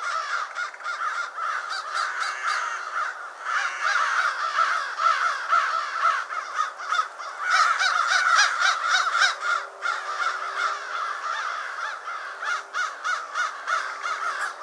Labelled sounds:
American Crow (Corvus brachyrhynchos)
- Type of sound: call